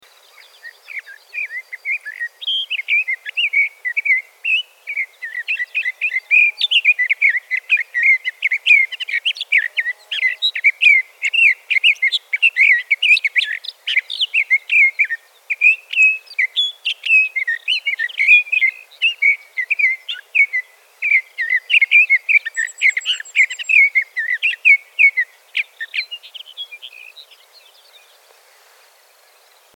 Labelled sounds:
Sage Thrasher (Oreoscoptes montanus)
- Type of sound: song
- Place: Moffat County, Colorado, United States
- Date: 2007-06-04 09:00